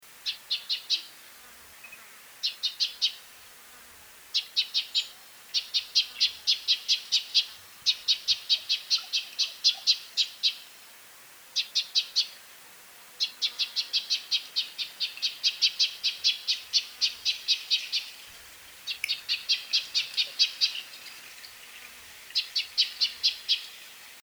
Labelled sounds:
Scarlet-chested Sunbird (Chalcomitra senegalensis)
- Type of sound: call
- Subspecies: proteus
- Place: Dola Mena - Negele road, Oromia, Ethiopia
- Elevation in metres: 1600
- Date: 2015-12-17